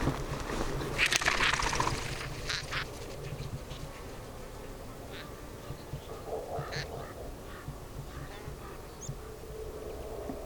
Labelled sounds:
Great Snipe (Gallinago media)
- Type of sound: flight call
- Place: Tjele, Viborg Municipality, Central Denmark Region, Denmark
- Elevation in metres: 10
- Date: 2022-08-14 09:30
- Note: 2 birds flushed out of 14 in all. From the Nørreå Walley nearby my house